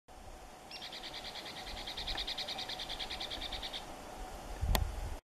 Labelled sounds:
Arizona Woodpecker (Leuconotopicus arizonae)
- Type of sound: call
- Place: South Fork Road, Portal, Arizona, United States
- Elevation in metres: 1600
- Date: 2015-05-03 07:00
- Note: The strong whinny of the Arizona Woodpecker